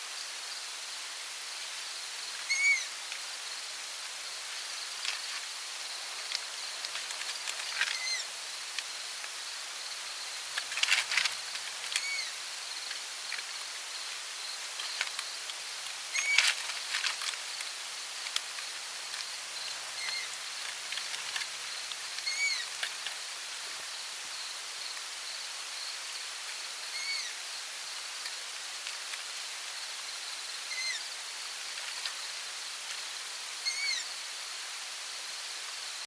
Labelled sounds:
Long-eared Owl (Asio otus)
- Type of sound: call